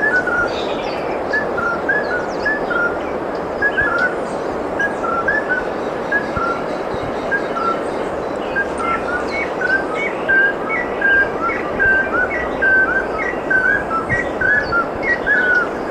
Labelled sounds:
Chestnut-headed Crake (Rufirallus castaneiceps)